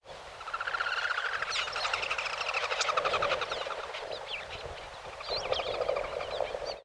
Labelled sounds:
Black-winged Ground Dove (Metriopelia melanoptera)